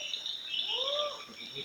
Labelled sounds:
Black-banded Owl (Strix huhula)
- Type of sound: call
- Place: Santa María, Santa María, Boyacá, Colombia
- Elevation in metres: 800
- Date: 2017-05-13 18:00